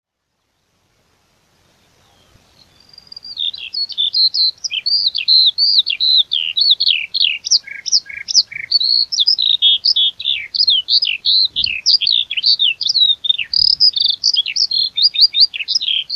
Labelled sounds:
Eurasian Skylark (Alauda arvensis)
- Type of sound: song
- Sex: male
- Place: Orela, Strelcha, Pazardzhik Province, Bulgaria
- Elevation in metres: 500
- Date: 2016-03-29 19:17
- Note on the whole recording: Two skylarks sing in a row